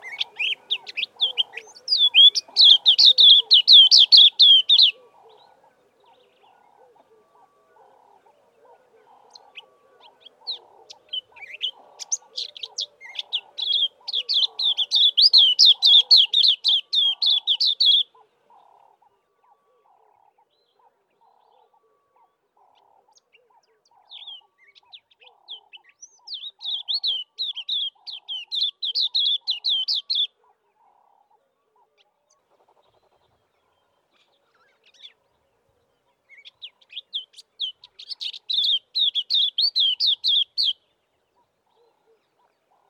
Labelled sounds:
Cape White-eye (Zosterops virens)
- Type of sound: song
- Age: adult
- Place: Makana Local Municipality (near Kings Heights), Western District, Eastern Cape, South Africa
- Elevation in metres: 220
- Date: 2021-10-10 09:00
- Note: Presumably a male white-eye singing from the top of a tree in a valley in the early morning in springtime